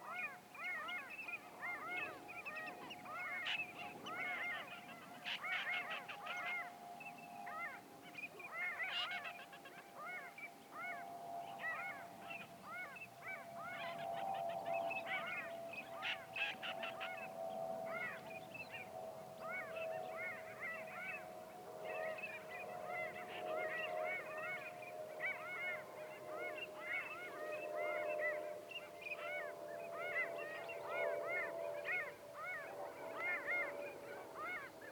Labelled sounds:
White-backed Stilt (Himantopus melanurus)
- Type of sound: call